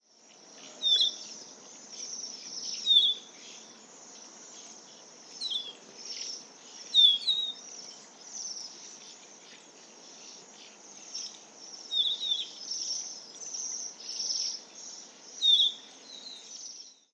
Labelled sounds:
Pine Grosbeak (Pinicola enucleator)
- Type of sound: call
- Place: Baggböle, Umeå, Västerbottens län, Sweden
- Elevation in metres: 10
- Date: 2021-12-06 13:30